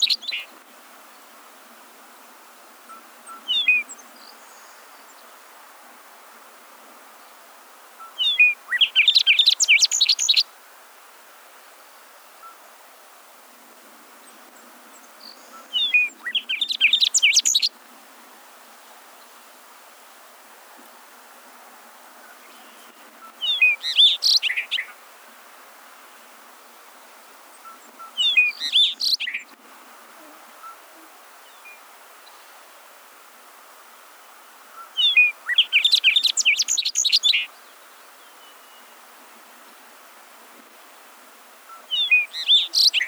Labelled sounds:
Bobolink (Dolichonyx oryzivorus)
- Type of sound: song